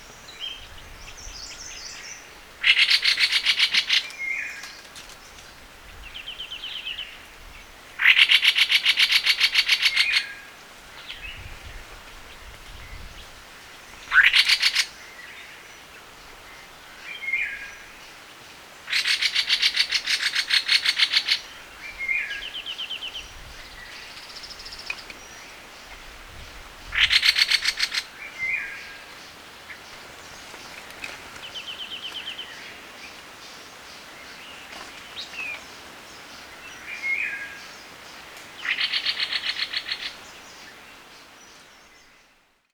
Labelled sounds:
Rusty-cheeked Scimitar Babbler (Erythrogenys erythrogenys)
- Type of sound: call